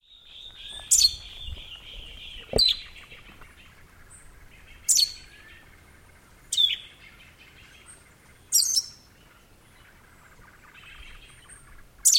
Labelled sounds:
Large-footed Finch (Pezopetes capitalis)
- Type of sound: call, song
- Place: Volcan Poas NP, Costa Rica
- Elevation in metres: 2300
- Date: 2015-07-09 06:30
- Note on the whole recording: Two recordings of same bird, with others in background. Simple repetive song; also, in 2nd cut giving more complex song. From roadside forest and garden below Volcan Poas entrance gate